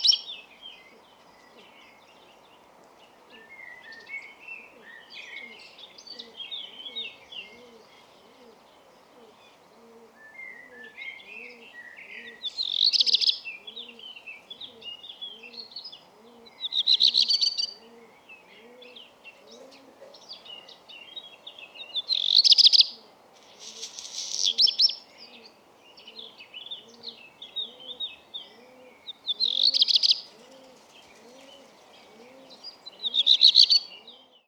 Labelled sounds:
Black Redstart (Phoenicurus ochruros)
- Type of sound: song